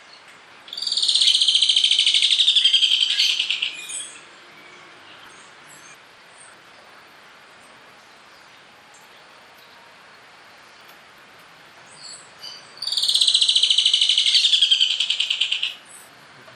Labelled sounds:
Amazon Kingfisher (Chloroceryle amazona)
- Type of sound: song
- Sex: male
- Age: adult
- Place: Caldas Novas-Goiás: Pousada Jardim das Primaveras, Brazil
- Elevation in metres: 700
- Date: 2022-08-26 8:43